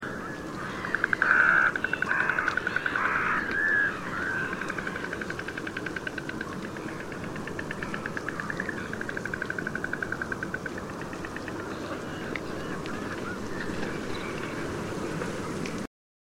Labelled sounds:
White Stork (Ciconia ciconia)
- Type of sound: call
- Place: Lapeyrouse, Ain, Auvergne-Rhône-Alpes, France
- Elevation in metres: 280
- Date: 2020-01-11 09:00